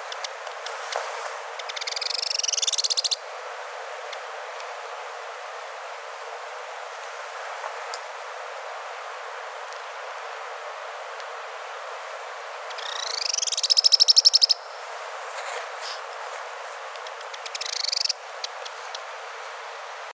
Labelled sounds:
Stout-billed Cinclodes (Cinclodes excelsior)
- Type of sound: song